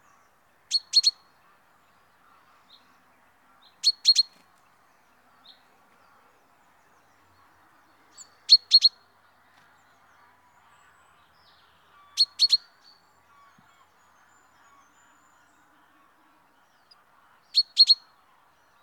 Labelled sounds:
Common Chaffinch (Fringilla coelebs)
- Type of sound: call
- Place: Rudö, Västerås, Sweden
- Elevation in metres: 10
- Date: 2015-05-03 05:34